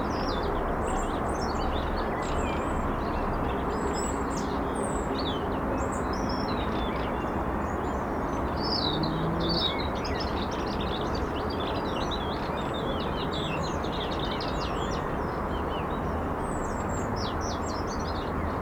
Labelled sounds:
European Robin (Erithacus rubecula)
- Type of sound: song